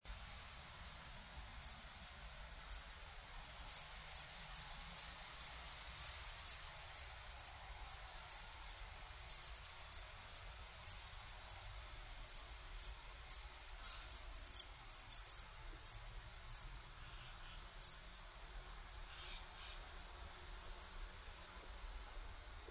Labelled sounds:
Common Kingfisher (Alcedo atthis)
- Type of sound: call
- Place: Almere, Almere, Flevoland, Netherlands
- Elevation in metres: 0
- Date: 2016-08-31 19:30